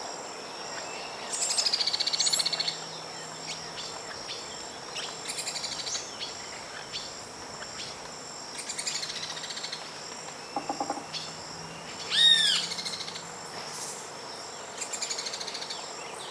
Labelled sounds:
Blood-colored Woodpecker (Veniliornis sanguineus)
- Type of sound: call, song
- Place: Calcutta, Saramacca, Suriname
- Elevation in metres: 10
- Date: 2019-02-28 00:00